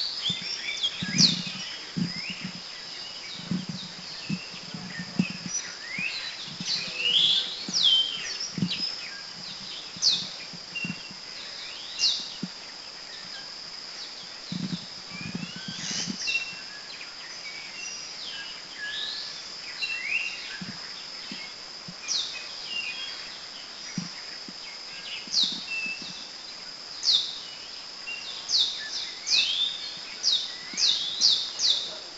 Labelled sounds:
Apo Myna (Goodfellowia miranda)